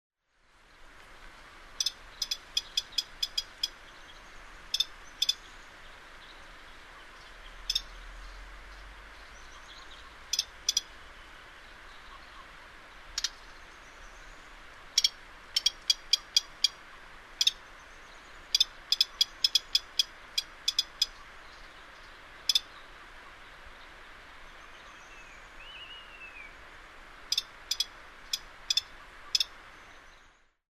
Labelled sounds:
Malagasy Brush Warbler (Nesillas typica)
- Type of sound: call
- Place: Ranomafana National Park, Fianarantsoa, Madagascar
- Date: 2012-10-20 17:00